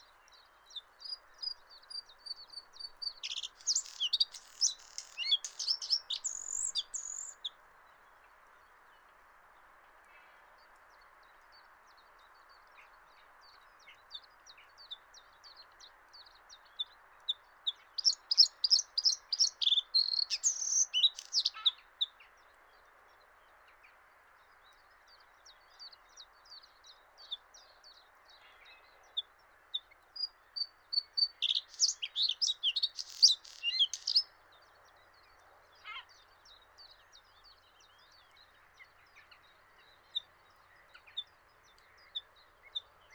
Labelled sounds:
Bluethroat (Luscinia svecica)
- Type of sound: song